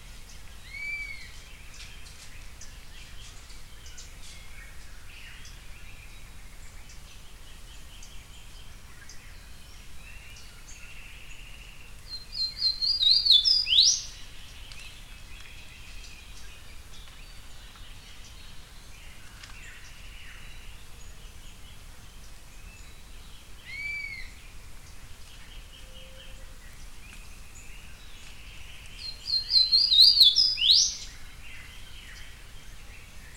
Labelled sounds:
Fan-tailed Warbler (Basileuterus lachrymosus)
- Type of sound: song